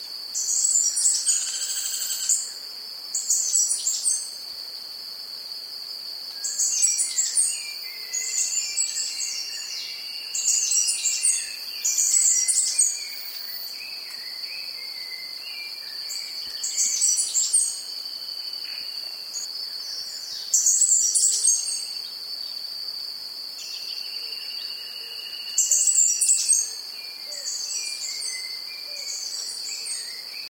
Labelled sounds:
Sooty Grassquit (Asemospiza fuliginosa)